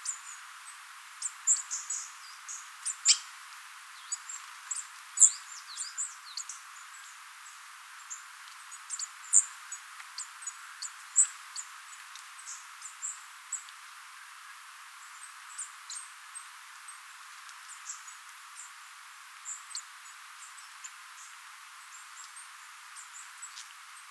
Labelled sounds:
Marsh Tit (Poecile palustris)
- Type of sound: call